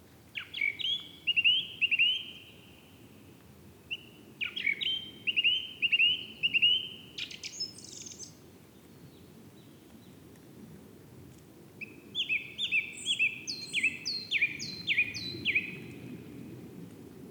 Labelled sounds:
Song Thrush (Turdus philomelos)
- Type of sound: song